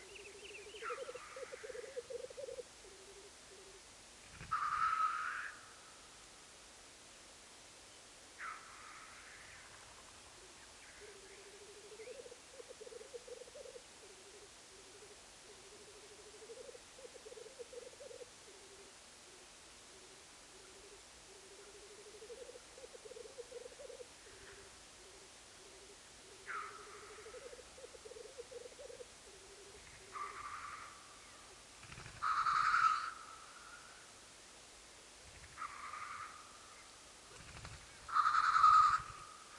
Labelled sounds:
Black Grouse (Lyrurus tetrix)
- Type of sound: song